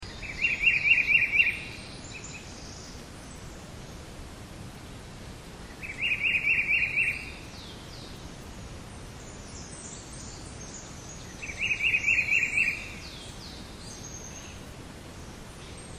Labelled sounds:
Rufous-browed Peppershrike (Cyclarhis gujanensis)
- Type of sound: song
- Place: Banhado do Maçarico region, Rio Grande, Rio Grande do Sul, Brazil
- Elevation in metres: 18
- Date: 2011-12-07 09:00